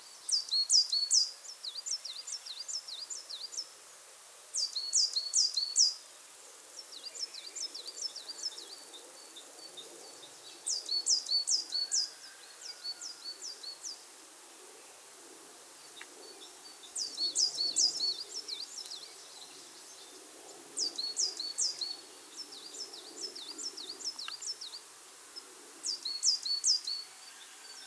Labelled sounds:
Coal Tit (Periparus ater)
- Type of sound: duet, song
- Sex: male
- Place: Sítio de Cabanas, São Vicente, Braga, Braga, Portugal
- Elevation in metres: 150
- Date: 2022-04-29 12:59